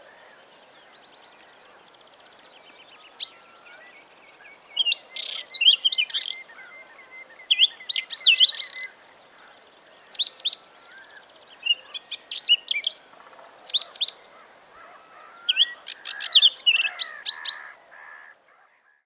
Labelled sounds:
Whinchat (Saxicola rubetra)
- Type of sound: song